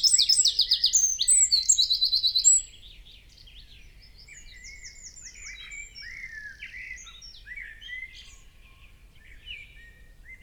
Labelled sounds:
Eurasian Wren (Troglodytes troglodytes)
- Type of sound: song